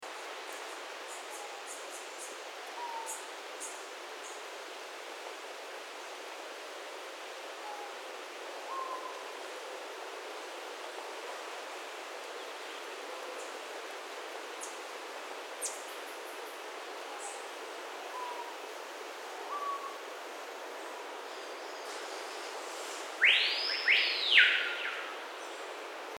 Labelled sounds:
Screaming Piha (Lipaugus vociferans)
- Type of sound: song
- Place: Along road Puerto Ocopa to Atalaya, Peru
- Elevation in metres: 1000
- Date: 2013-09-25 14:43
- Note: High-pass filtered 300Hz, volume up